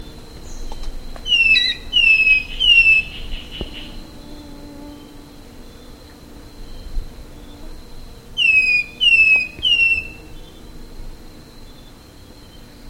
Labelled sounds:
Recurve-billed Bushbird (Clytoctantes alixii)
- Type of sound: song
- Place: Ocaña, Agua de la Virgen, Cerro de la virgen, Norte de Santander, Colombia
- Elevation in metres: 1600
- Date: 2005-07-31 6:12
- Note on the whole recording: Macho despues de capturar la hembra. Macho colectado, el primer canto primera nota tienen algo raro